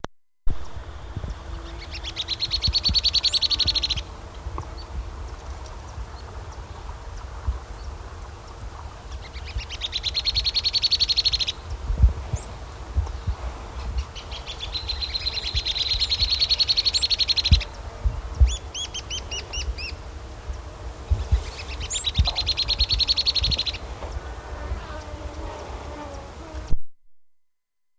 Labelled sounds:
Canyon Canastero (Asthenes pudibunda)
- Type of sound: song
- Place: Santa Eulalia, Peru
- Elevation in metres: 2900